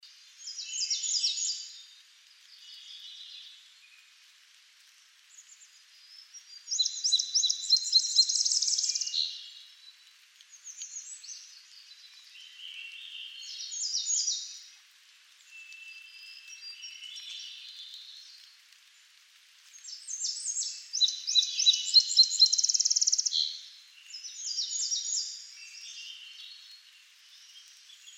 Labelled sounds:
American Redstart (Setophaga ruticilla)
- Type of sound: song
- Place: Fish Creek, near Hyder, Alaska, United States
- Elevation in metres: 40
- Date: 2014-06-23 14:36
- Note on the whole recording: switches song types